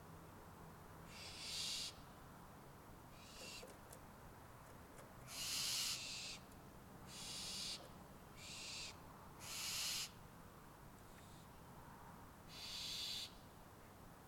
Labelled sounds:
Western Barn Owl (Tyto alba)